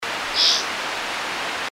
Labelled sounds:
Spotted Forktail (Enicurus maculatus)
- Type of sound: call
- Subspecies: guttatus
- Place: Trongsa, Trongsa, Bhutan
- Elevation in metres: 2200
- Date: 2012-11-14 08:30
- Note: A single call before the bird took flight down the river gorge, just above the village in mixed forest and several small rivers